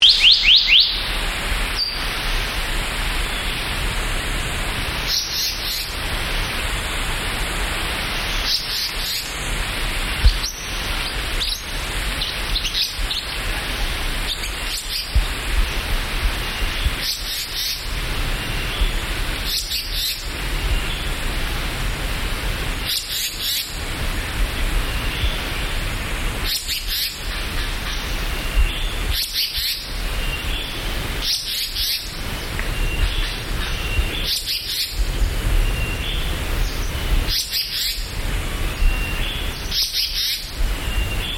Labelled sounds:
Black-naped Monarch (Hypothymis azurea)
- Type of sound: call, song
- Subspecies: javana
- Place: Panaitan I, Banten, Java, Indonesia
- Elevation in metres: 0
- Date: 1986-06-22 11:30